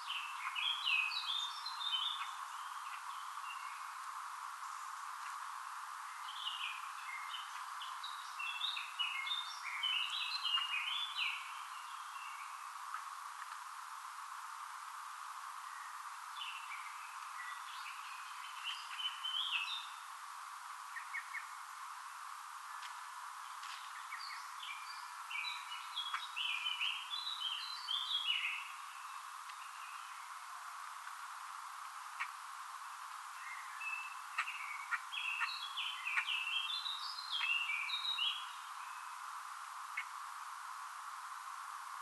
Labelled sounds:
Eurasian Blackcap (Sylvia atricapilla)
- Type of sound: song